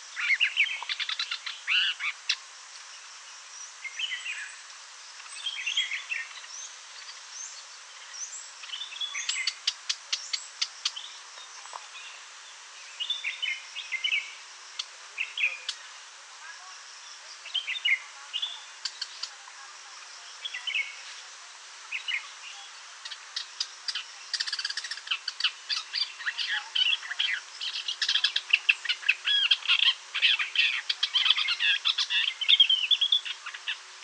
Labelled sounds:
Thick-billed Warbler (Arundinax aedon)
- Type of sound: song